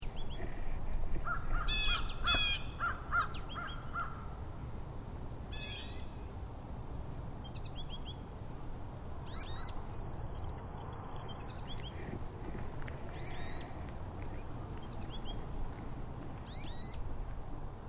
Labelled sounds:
Prairie Warbler (Setophaga discolor)
- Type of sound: song
- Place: Nauset Marsh, Eastham, Barnstable County, Massachusetts, United States
- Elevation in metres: 0
- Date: 2012-05-11 14:00
- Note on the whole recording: Natural sound, bird in brambles beside trail